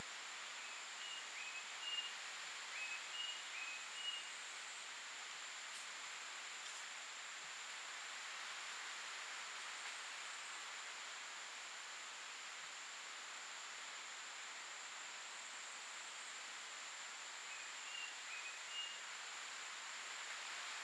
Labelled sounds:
Melanesian Flycatcher (Myiagra caledonica)
- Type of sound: call
- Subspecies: melanura
- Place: Forest between Cook's Bay and Port Narvin, Vanuatu
- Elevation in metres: 180
- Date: 2020-12-14 17:34